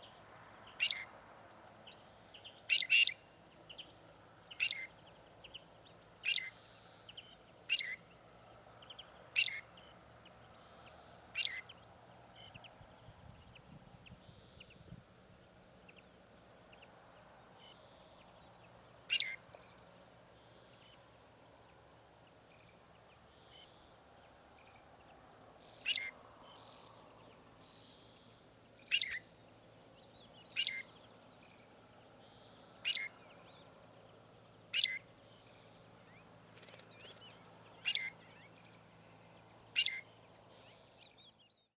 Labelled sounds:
Great Grey Shrike (Lanius excubitor)
- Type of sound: song